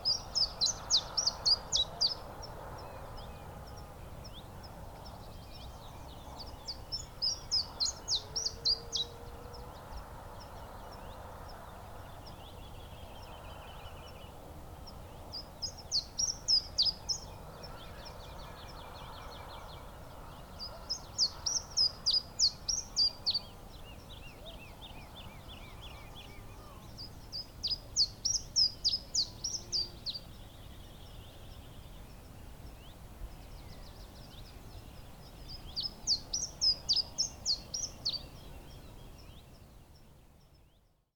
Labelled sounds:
Mountain Chiffchaff (Phylloscopus sindianus)
- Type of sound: song